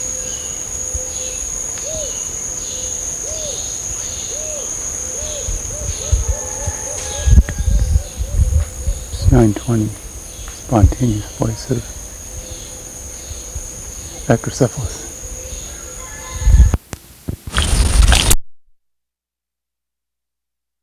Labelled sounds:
Carolinian Reed Warbler (Acrocephalus syrinx)
- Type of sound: call